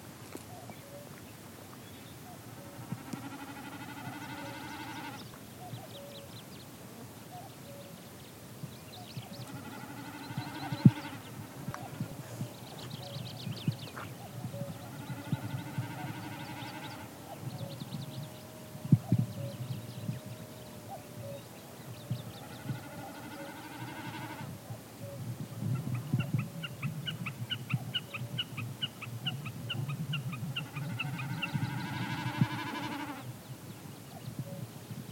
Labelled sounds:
Common Snipe (Gallinago gallinago)
- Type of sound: song
- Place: Batshireet, Khentii, Mongolia
- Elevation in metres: 1200
- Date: 2016-06-12 21:30